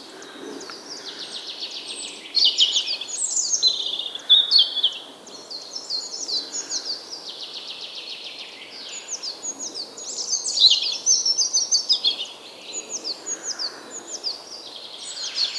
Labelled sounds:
European Robin (Erithacus rubecula)
- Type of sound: song